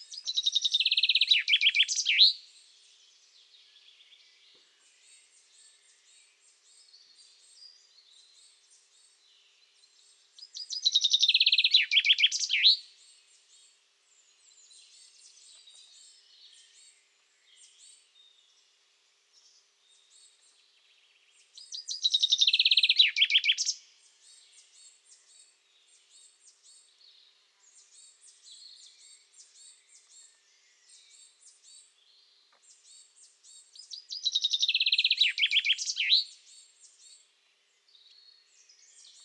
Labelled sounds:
Common Chaffinch (Fringilla coelebs)
- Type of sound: song